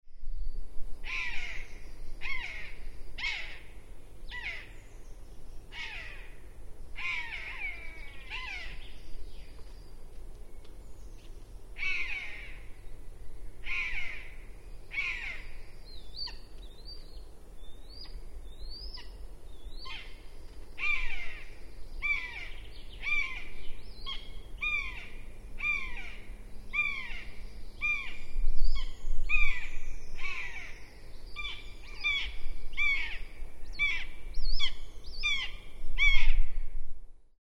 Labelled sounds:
Common Buzzard (Buteo buteo)
- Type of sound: call
- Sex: female, male
- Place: Linå Vesterskov, Laven, Silkeborg Municipality, Central Denmark Region, Denmark
- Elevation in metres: 60
- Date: 2009-04-09 10:30
- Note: The female at the nest is begging for food and later flying to the male. The male is soaring over the forest crying with a more melodious voice